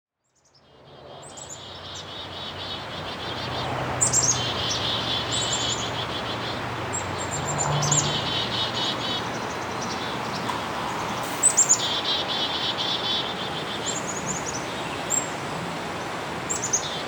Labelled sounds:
Black-capped Chickadee (Poecile atricapillus)
- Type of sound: call
- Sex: female, male
- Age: adult, juvenile
- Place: Old St Vrain Rd, Boulder Cty, CO, United States
- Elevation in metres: 1700
- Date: 2023-08-05 8:59
- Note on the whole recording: 5 member family group foraging in willows near a stream